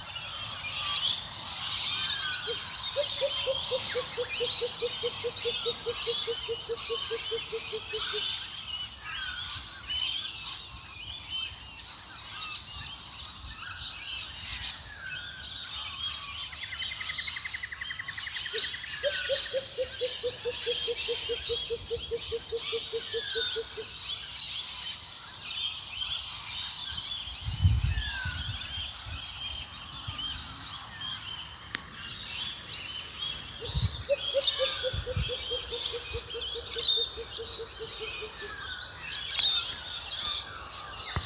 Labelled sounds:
Pheasant Coucal (Centropus phasianinus)
- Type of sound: call